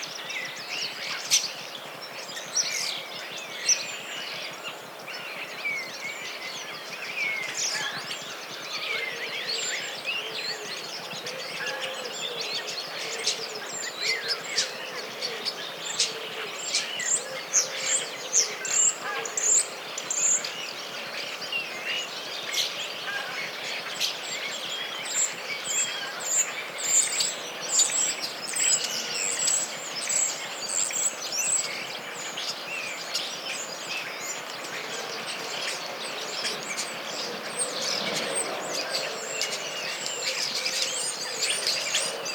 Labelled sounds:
Common Starling (Sturnus vulgaris)
- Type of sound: song